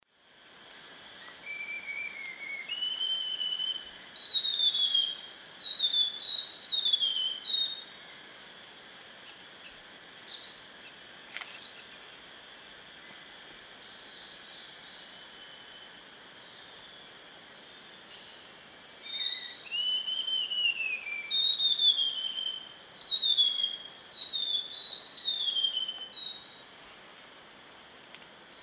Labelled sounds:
Yellow-bellied Gerygone (Gerygone chrysogaster)
- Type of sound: call, song
- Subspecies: chrysogaster
- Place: Nena River, West Sepik Province, Papua New Guinea
- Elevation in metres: 325
- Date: 2009-10-14 10:40